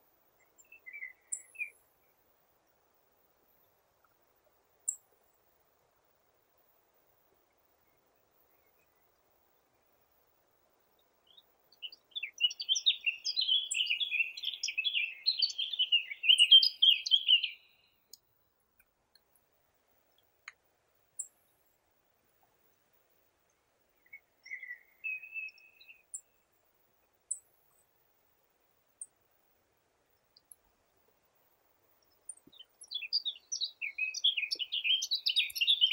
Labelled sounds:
Eurasian Blackcap (Sylvia atricapilla)
- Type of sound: song